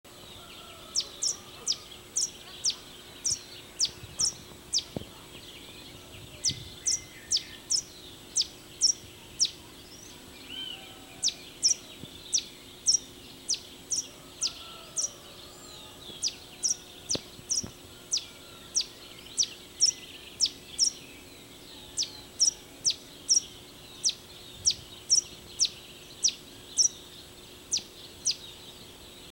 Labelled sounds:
Blue-and-yellow Tanager (Rauenia bonariensis)
- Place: Figueiras - Pelotas, Rio Grande do Sul, Brazil
- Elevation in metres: 0
- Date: 2006-10-22 05:10